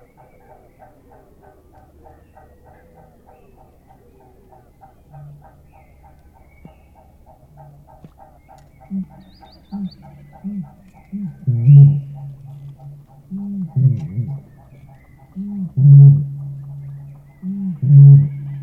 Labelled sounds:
Eurasian Bittern (Botaurus stellaris)
- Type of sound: song